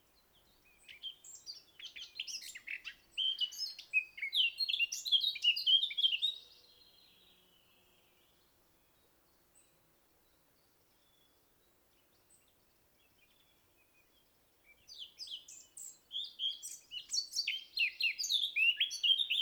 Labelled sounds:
Eurasian Blackcap (Sylvia atricapilla)
- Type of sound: song